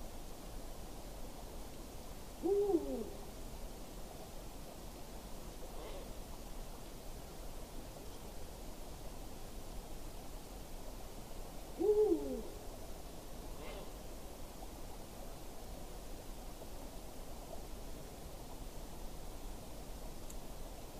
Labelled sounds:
Eurasian Eagle-Owl (Bubo bubo)